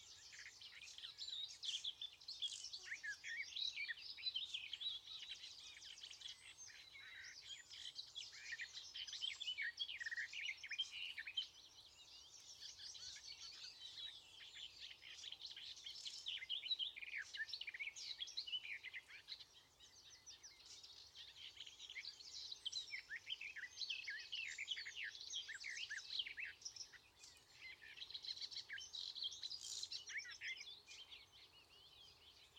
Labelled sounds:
Garden Warbler (Sylvia borin)
- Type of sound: song